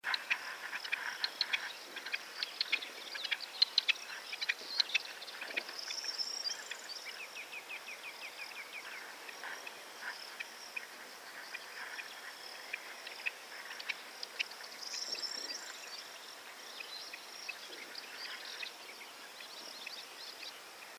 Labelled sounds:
Rock Partridge (Alectoris graeca)
- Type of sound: song
- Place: Otok Pag, Vlašići and environment, Croatia
- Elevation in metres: 10
- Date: 2022-05-22 07:18
- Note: Heard from open Karst slope facing Vlasici near the lagoon